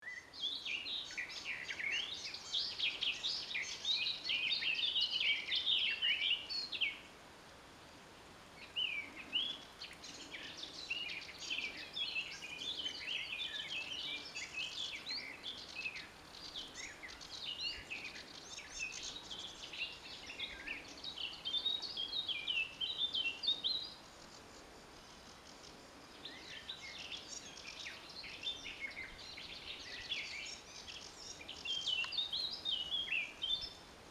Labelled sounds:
Eurasian Blackcap (Sylvia atricapilla)
- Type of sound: song
- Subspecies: atricapilla
- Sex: male
- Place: Toky, Pidvolochys'kyi district, Ternopil's'ka oblast, Ukraine
- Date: 2018-05-01 11:15